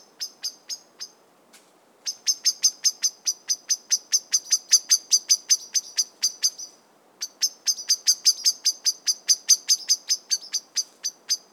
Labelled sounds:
Common Blackbird (Turdus merula)